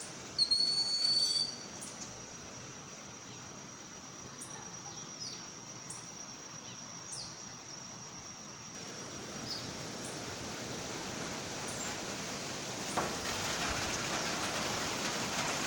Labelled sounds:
Broad-winged Hawk (Buteo platypterus)
- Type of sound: song